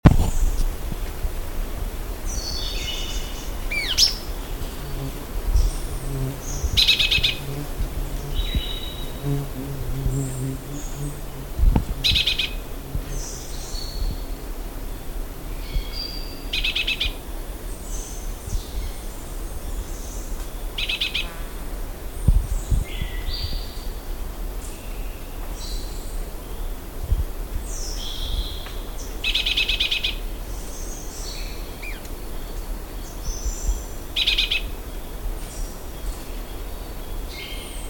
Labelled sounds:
Orange-bellied Euphonia (Euphonia xanthogaster)
- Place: SFF Otún Quimbaya, vereda La Suiza, Colombia
- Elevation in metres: 1950
- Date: 2001-07-04